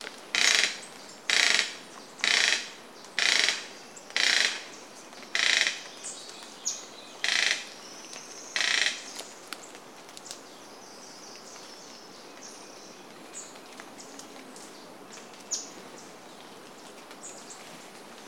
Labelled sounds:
Black-billed Mountain Toucan (Andigena nigrirostris)
- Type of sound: call, bill rattling
- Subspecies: spilorhynchus
- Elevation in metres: 2150
- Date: 2017-11-10 08:00